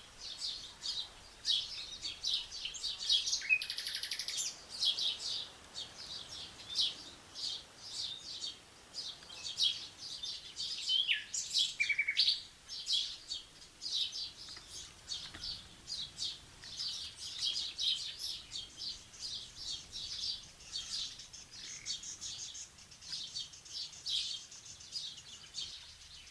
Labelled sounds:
House Sparrow (Passer domesticus)